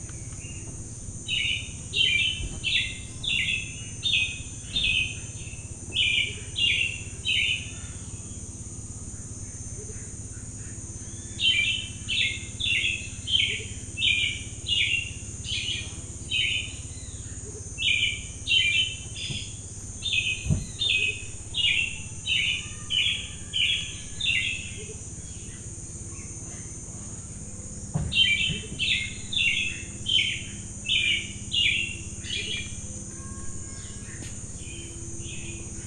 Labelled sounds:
Black-billed Thrush (Turdus ignobilis)
- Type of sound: song
- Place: Peru
- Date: 2008-11-06
- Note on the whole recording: track T1802